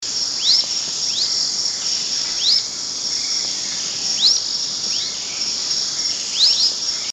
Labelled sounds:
Blue-crowned Manakin (Lepidothrix coronata)
- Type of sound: call
- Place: Peru Explornapo Lodge, Napo River, Loreto, Peru
- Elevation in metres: 120
- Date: 2004-08-10